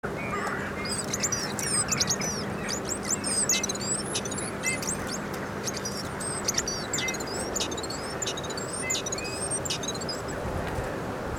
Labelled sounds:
Great Tit (Parus major)
- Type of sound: subsong
- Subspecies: major
- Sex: male
- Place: Cheboksary, gorod Cheboksary, Республика Чувашская - Чувашия, Russian Federation
- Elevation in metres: 190
- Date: 2015-02-22 10:00